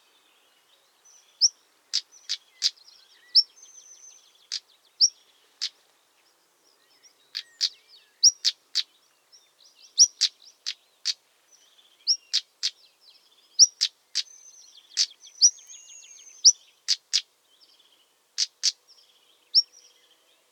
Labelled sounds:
European Stonechat (Saxicola rubicola)
- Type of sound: call